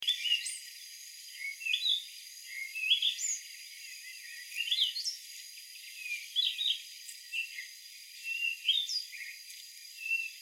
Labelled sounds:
Cape Robin-Chat (Cossypha caffra)
- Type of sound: call
- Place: Makhado Local Municipality, Far North, Limpopo, South Africa
- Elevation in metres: 1300
- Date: 2019-12-15 16:30